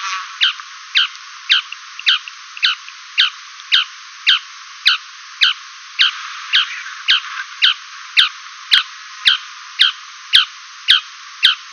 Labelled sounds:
Neblina Tapaculo (Scytalopus altirostris)
- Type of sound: call